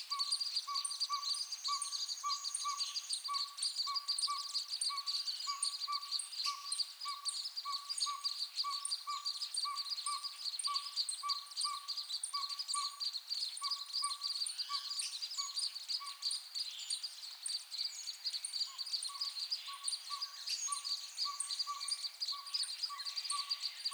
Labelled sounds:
Mountain Pygmy Owl (Glaucidium gnoma)
- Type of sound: call